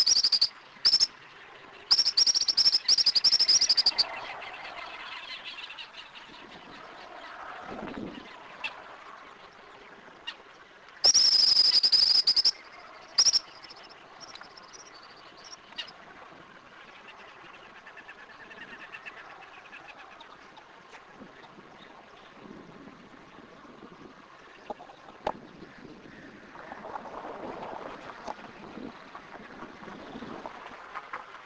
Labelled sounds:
Tropical Kingbird (Tyrannus melancholicus)
- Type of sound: song